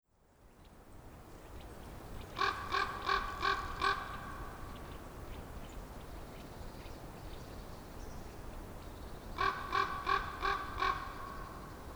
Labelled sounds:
Northern Raven (Corvus corax)
- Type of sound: call
- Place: Naturpark Stromberg-Heuchelberg, Baden-Württemberg, Germany
- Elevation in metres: 380
- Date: 2015-11-29
- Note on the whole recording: Two Ravens perched on tall trees at the edge of a clearing in mixed forest. Common Buzzard perched inside forest. Late afternoon. Cut 1 of 2